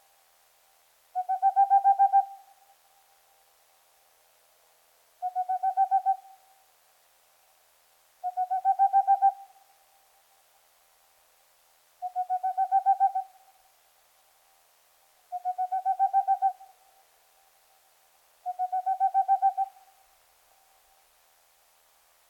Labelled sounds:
Boreal Owl (Aegolius funereus)
- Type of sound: song